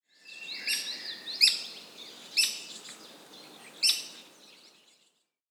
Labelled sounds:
Great Spotted Woodpecker (Dendrocopos major)
- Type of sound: call
- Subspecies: poelzami
- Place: Darkesh, Maneh Va Samalqan, North Khorasan Province, Iran
- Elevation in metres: 1600
- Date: 2022-04-30 09:50